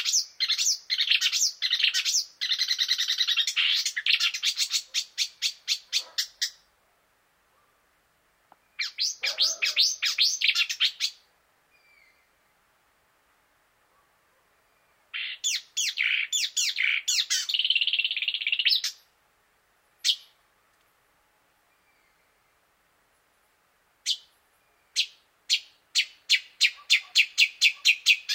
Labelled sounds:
Marsh Warbler (Acrocephalus palustris)
- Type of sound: song